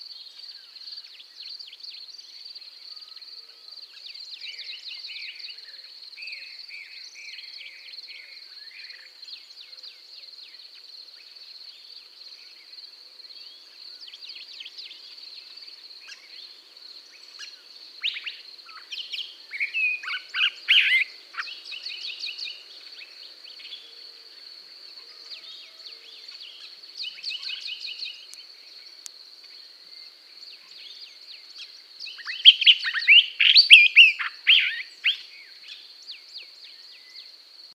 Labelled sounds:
Curve-billed Thrasher (Toxostoma curvirostre)
- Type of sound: song